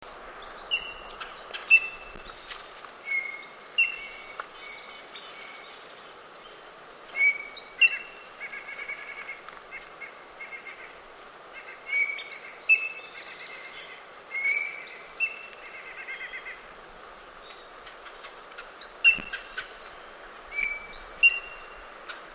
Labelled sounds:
Blue Jay (Cyanocitta cristata)
- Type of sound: call
- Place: Lower Moreland (near Huntingdon Valley), Montgomery, Pennsylvania, United States
- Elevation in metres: 40
- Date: 2013-02-16 08:30